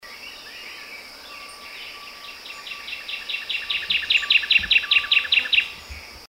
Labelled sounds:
Bangwa Forest Warbler (Bradypterus bangwaensis)
- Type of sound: song
- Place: Mount Oku, Bamenda Highlands, Cameroon
- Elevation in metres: 2250
- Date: 2012-04-05
- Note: Changed to this song after playback of XC98958. Singing from dense undergrowth